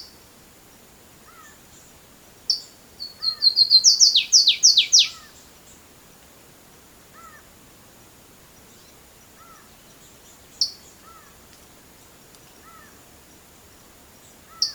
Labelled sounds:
Flavescent Warbler (Myiothlypis flaveola)